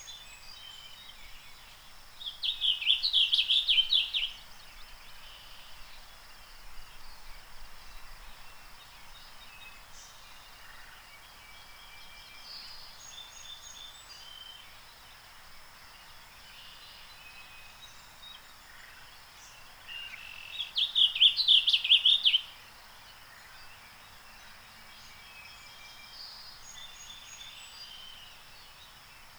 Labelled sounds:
Blue Grosbeak (Passerina caerulea)
- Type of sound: song